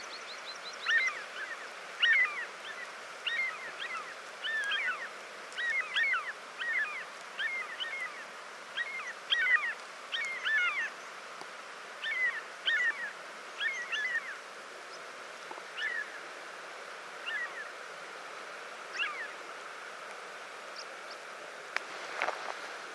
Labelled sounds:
Long-tailed Jaeger (Stercorarius longicaudus)
- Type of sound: alarm call, flight call
- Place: Dividal, Målselv, Troms, Norway
- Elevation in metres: 420
- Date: 2014-06-23 08:00
- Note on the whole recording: White-tailed Eagle attacked by Long-tailed Skua/Jaeger. Long distance across the valley